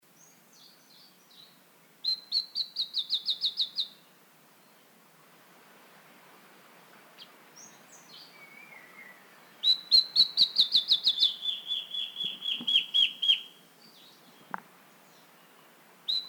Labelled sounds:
Dull-mantled Antbird (Sipia laemosticta)
- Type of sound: Loudsong and calls
- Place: Omar Torrijos N.P., El Cope, Cocle province, Panama
- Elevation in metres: 750
- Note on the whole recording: After playback, male and female